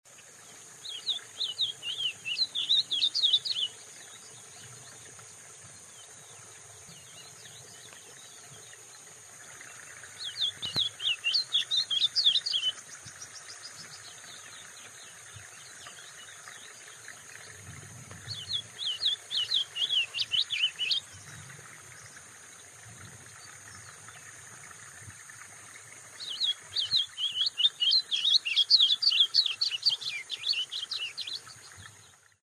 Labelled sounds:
Grey-crowned Yellowthroat (Geothlypis poliocephala)
- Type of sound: song
- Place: El Rama, Nicaragua
- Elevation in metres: 0